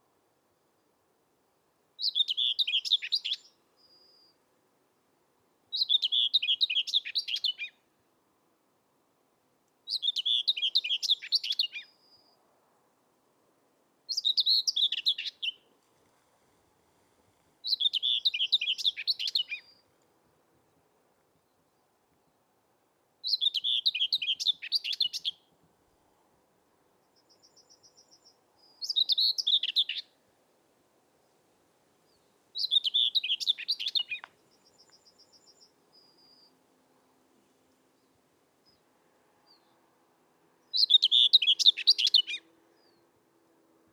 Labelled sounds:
Common Whitethroat (Curruca communis)
- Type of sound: song